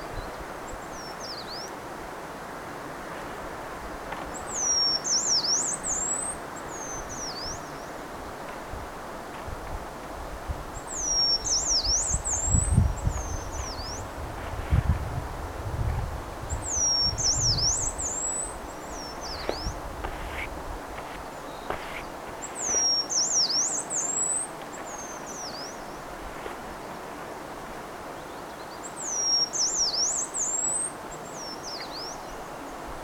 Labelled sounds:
Yellow-browed Warbler (Phylloscopus inornatus)
- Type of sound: duet